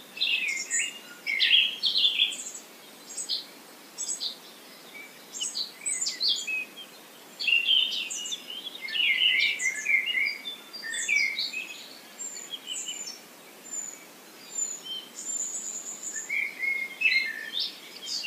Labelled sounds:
Common Firecrest (Regulus ignicapilla)
- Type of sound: call